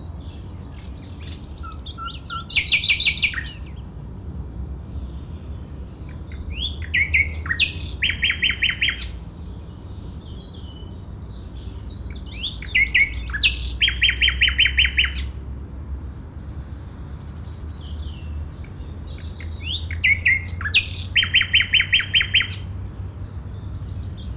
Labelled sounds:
Common Nightingale (Luscinia megarhynchos)
- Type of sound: song